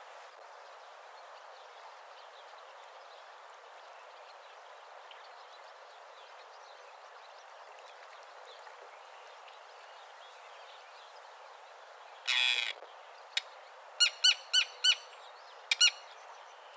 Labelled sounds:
Forster's Tern (Sterna forsteri)
- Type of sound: call